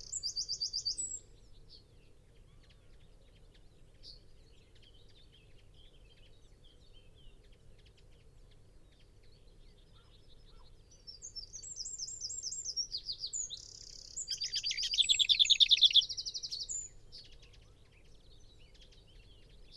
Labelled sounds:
Lesser Whitethroat (Curruca curruca)
- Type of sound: song